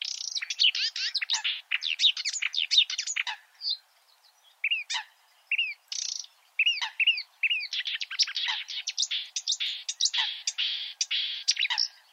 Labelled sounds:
Marsh Warbler (Acrocephalus palustris)
- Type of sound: song